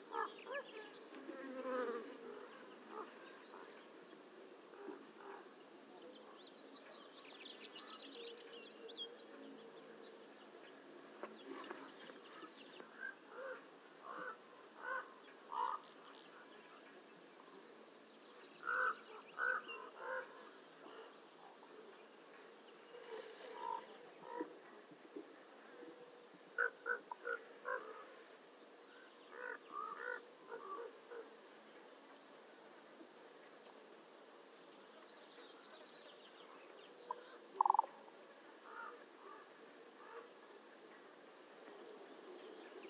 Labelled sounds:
Chihuahuan Raven (Corvus cryptoleucus)
- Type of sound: call